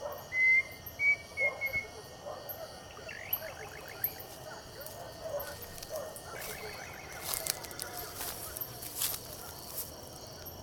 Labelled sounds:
Pavonine Cuckoo (Dromococcyx pavoninus)
- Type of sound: song